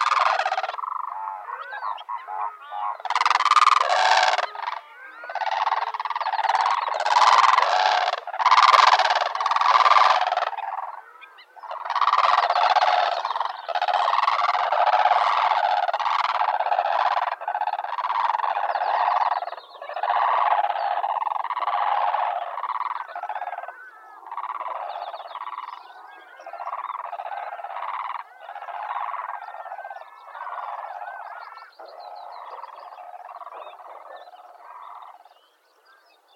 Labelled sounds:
Blue Crane (Grus paradisea)
- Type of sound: flight call